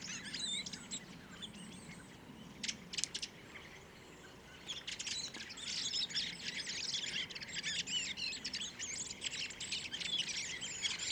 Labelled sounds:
Redwing (Turdus iliacus)